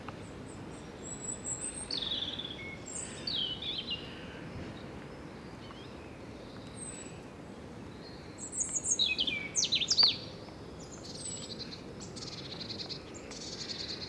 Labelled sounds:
European Robin (Erithacus rubecula)
- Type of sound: song
- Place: Marly-le-Roi, Yvelines, Île-de-France, France
- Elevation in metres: 130
- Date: 2018-03-17 09:00